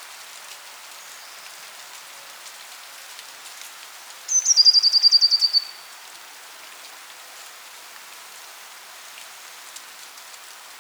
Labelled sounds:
Eurasian Blue Tit (Cyanistes caeruleus)
- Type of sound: song